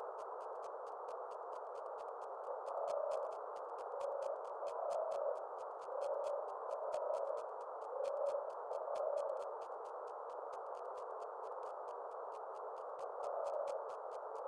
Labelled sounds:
European Turtle Dove (Streptopelia turtur)
- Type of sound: song